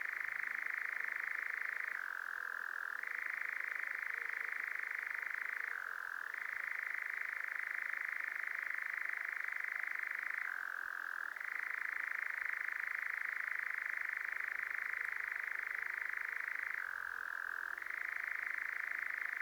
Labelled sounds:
European Nightjar (Caprimulgus europaeus)
- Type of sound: song